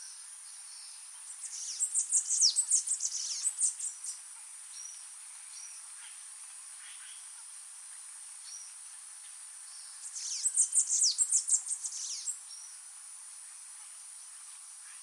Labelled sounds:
Bananaquit (Coereba flaveola)
- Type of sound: song
- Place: Reserva Ecológica de Guapi Açu (REGUA), RJ, Brazil
- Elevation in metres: 30
- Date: 2015-09-27 10:00